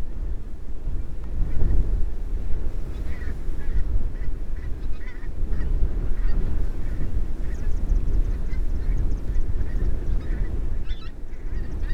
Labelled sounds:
Pink-footed Goose (Anser brachyrhynchus)
- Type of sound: flight call